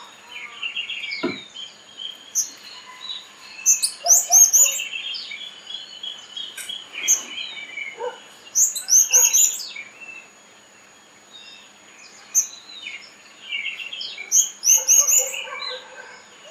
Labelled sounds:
Crowned Slaty Flycatcher (Griseotyrannus aurantioatrocristatus)
- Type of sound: song